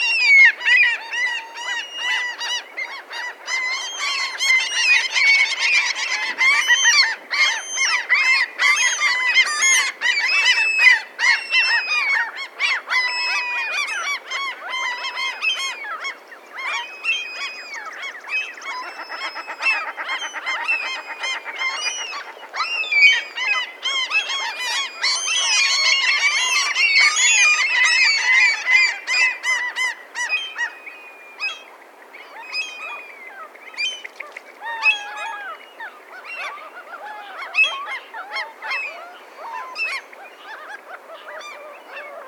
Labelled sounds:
Common Gull (Larus canus)
- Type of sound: call, song
- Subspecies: canus
- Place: Wallnau Waterfowl Reserve - Fehmarn, Schleswig-Holstein, Germany
- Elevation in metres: 0
- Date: 2017-04-21 06:20
- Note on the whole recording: a group of birds, about 6, arriving to a prospective nest site and intensively calling and displaying, later copulation observed